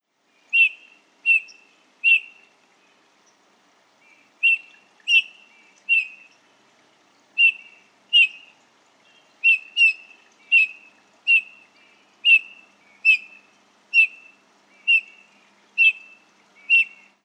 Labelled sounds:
Eurasian Bullfinch (Pyrrhula pyrrhula)
- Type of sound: call
- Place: Baggböle, Umeå, Västerbottens län, Sweden
- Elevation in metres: 10
- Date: 2022-01-24 09:00